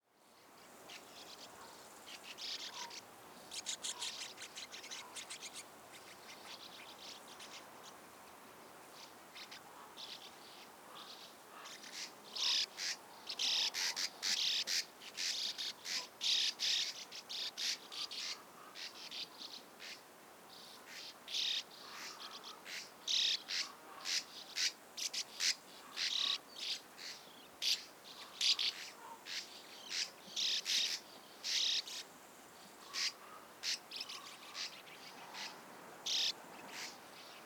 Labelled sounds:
Sand Martin (Riparia riparia)
- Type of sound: begging call, flight call
- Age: adult, juvenile
- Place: Gmina Osieczna (near Osieczna), leszczyński, wielkopolskie, Poland
- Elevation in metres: 80
- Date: 2022-08-16 13:50
- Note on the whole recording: A small breeding colony in a sandpit